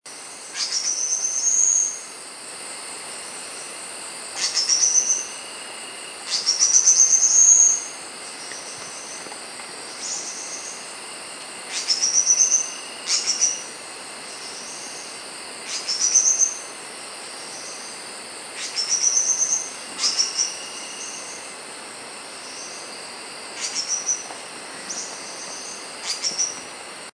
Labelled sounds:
Shiny Whistling Thrush (Myophonus melanurus)
- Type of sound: song
- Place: Beutong, Kabupaten Nagan Raya, Aceh, Indonesia
- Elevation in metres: 1800
- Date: 2018-07-11 17:00